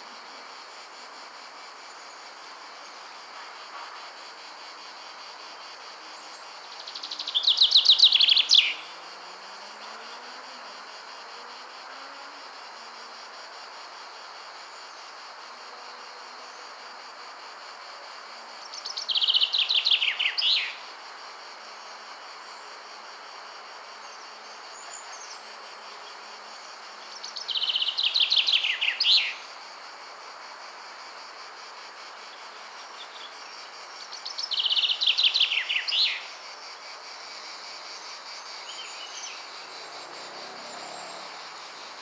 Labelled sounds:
Common Chaffinch (Fringilla coelebs)
- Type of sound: song